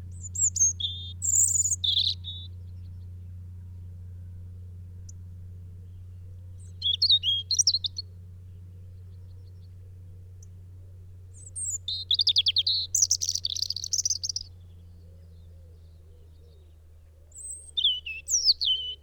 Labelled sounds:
European Robin (Erithacus rubecula)
- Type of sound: song